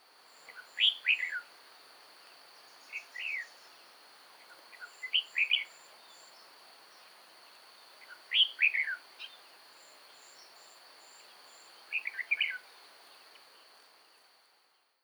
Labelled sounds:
Red-whiskered Bulbul (Pycnonotus jocosus)
- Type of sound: song
- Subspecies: pattani
- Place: Hat Don Chan, Vientiane Prefecture, Laos
- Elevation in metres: 160
- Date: 2020-04-13 07:15
- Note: Single bird singing from top of a tree